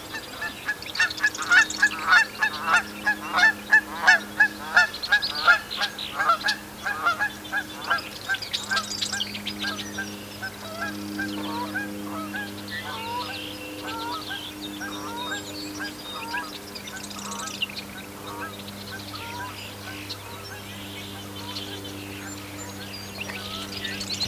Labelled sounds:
Marsh Wren (Cistothorus palustris)
- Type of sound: song